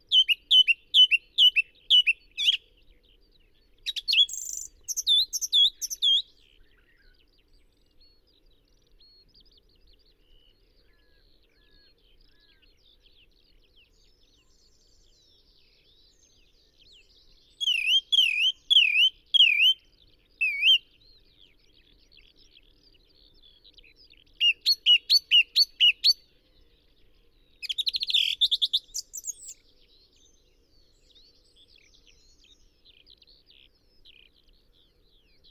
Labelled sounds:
Song Thrush (Turdus philomelos)
- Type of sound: song